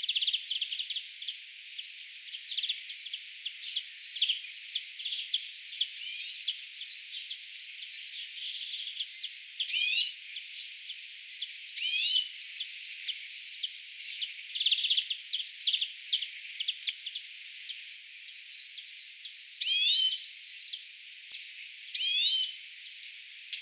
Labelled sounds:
European Greenfinch (Chloris chloris)